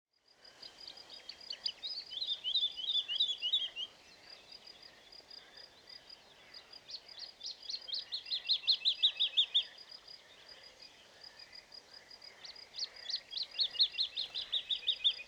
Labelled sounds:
Woodlark (Lullula arborea)
- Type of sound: song
- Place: Svalovychi, Lyubeshivs'kyi district, Volyn Oblast, Ukraine
- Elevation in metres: 140
- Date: 2023-05-16 11:15